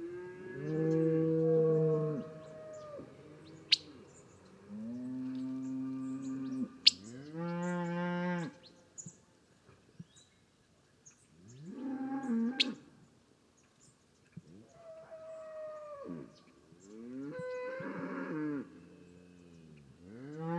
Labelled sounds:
Dickcissel (Spiza americana)
- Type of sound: call